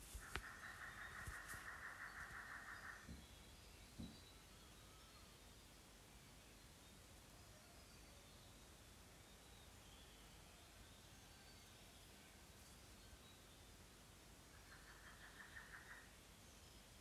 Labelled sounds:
Grey Nightjar (Caprimulgus jotaka)
- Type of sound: song
- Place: Heshun Ancient Town, Baoshan, Yunnan, China
- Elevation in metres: 1600
- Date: 2022-05-22 6:03